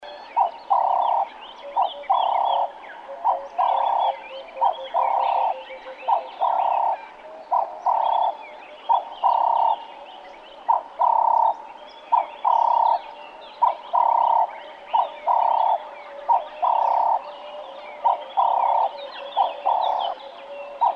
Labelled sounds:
Ring-necked Dove (Streptopelia capicola)
- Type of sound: song
- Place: Nyeri, Kenya
- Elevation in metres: 1800
- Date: 1999-09-25 15:00